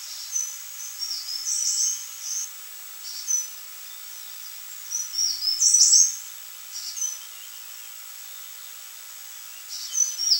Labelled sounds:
Cabanis's Wren (Cantorchilus modestus)
- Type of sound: call